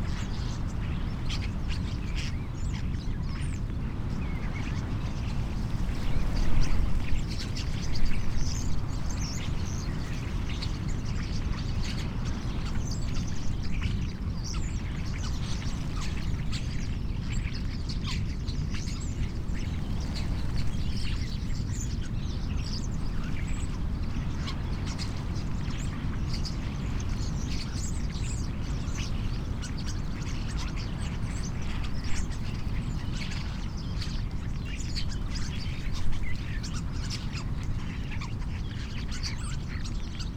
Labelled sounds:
Common Starling (Sturnus vulgaris)